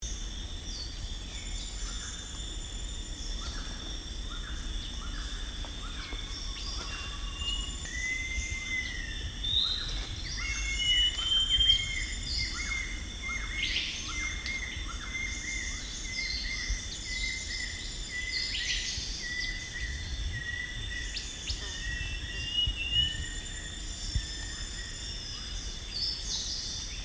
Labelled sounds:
Banded Kingfisher (Lacedo pulchella)
- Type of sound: call
- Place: Johor, Panti Forest Reserve, Bunker Trail, Malaysia
- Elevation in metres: 30
- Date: 2020-03-07 08:00